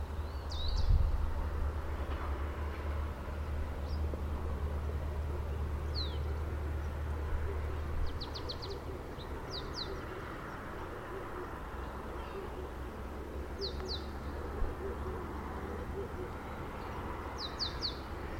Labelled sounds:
African Pied Wagtail (Motacilla aguimp)
- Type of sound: call
- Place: Kenton(near Boesmansriviermond), Eastern Cape), South Africa
- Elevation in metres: 40
- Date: 2014-08-09 04:30